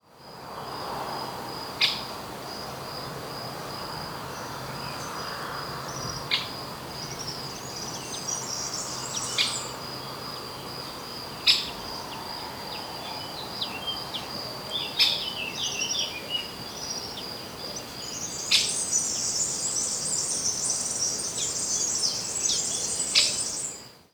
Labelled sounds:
Great Spotted Woodpecker (Dendrocopos major)
- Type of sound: call
- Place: Ribeira da Assêca - Ponte São Domingos, Tavira, Faro, Portugal
- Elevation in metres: 10
- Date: 2022-07-11 06:27